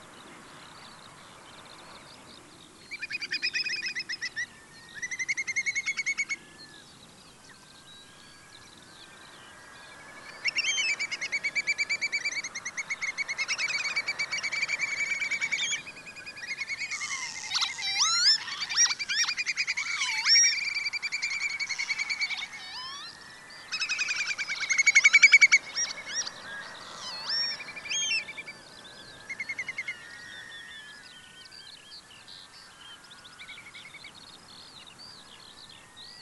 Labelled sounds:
Eurasian Whimbrel (Numenius phaeopus)
- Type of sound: flight call
- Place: Coddstown, Wexford, County Wexford, Ireland
- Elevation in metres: 0
- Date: 2022-04-29 07:00